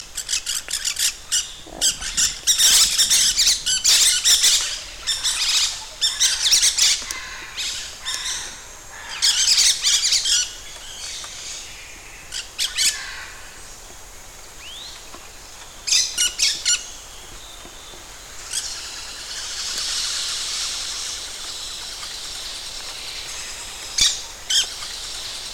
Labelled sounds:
Painted Parakeet (Pyrrhura picta)
- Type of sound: call
- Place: Rio Grande area, Bolivar, Venezuela
- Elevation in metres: 100
- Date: 1994-04-17
- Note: ID certainty 100%. (Archiv. tape 7 side B track 37 seq. A)